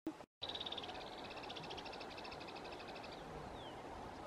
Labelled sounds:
Buff-breasted Earthcreeper (Upucerthia validirostris)
- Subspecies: jelskii
- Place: Valle Colorado, Valle Grande, Jujuy, Argentina
- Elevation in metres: 3400
- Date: 2022-02-28